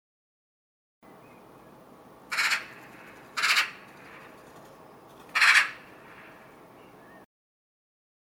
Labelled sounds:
Eurasian Magpie (Pica pica)
- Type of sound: call
- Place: Poznań, Poznań, wielkopolskie, Poland
- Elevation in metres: 80
- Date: 2020-04-12 04:00